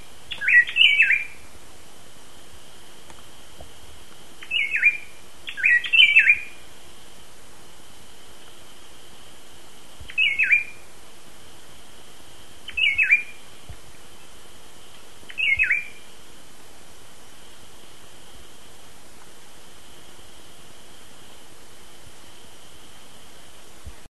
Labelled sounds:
Grey-breasted Wood Wren (Henicorhina leucophrys)